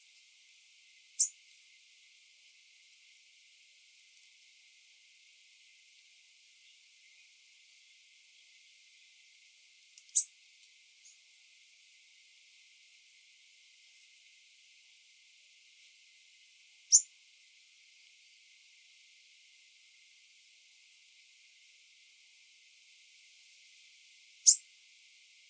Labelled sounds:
Diademed Tanager (Stephanophorus diadematus)
- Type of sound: call
- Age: adult
- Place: São Francisco Xavier, São José dos Campos, São Paulo state, Brazil
- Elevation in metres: 1300
- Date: 2022-06-17 12:53